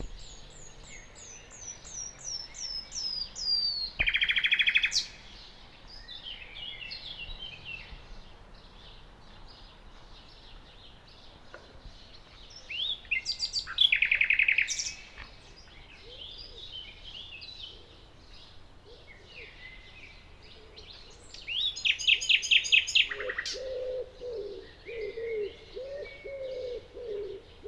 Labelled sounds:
Common Nightingale (Luscinia megarhynchos)
- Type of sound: song
- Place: Kreisfreie Stadt Speyer (near Speyer), Karlsruhe, Rheinland-Pfalz, Germany
- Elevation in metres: 100
- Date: 2022-05-07 7:45